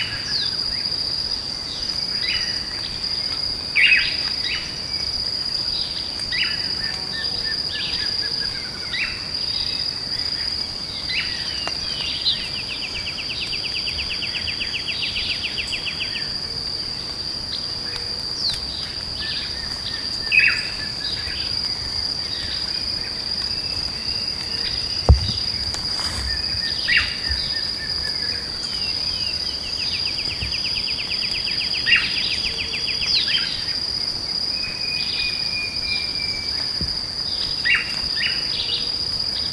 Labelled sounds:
Blue Manakin (Chiroxiphia caudata)
- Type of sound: song